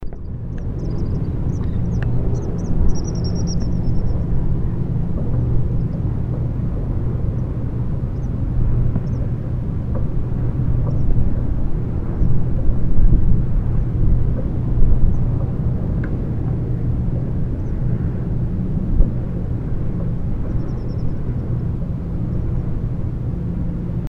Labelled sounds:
Eastern Kingbird (Tyrannus tyrannus)
- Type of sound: call
- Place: Kevin Rim, Toole County, Montana, United States
- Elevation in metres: 1200
- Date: 2015-08-10 10:29